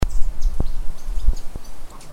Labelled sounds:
Short-tailed Emerald (Chlorostilbon poortmani)
- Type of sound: call
- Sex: male
- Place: Rogitama (Reserva Principe de Arcabuco), Colombia
- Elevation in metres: 2600
- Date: 2014-08-21 10:00